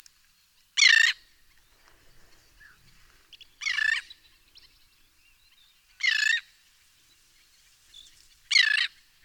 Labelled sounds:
Royal Tern (Thalasseus maximus)
- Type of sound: call, flight call
- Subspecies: maximus
- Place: Paredones, Ahome, Sinaloa, Mexico
- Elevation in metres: 0
- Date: 2020-07-06 07:00